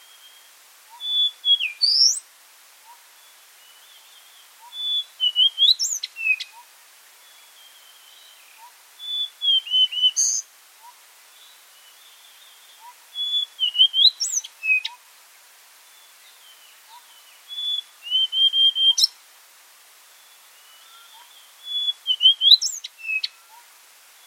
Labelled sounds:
Brown Scrub Robin (Cercotrichas signata)
- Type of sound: song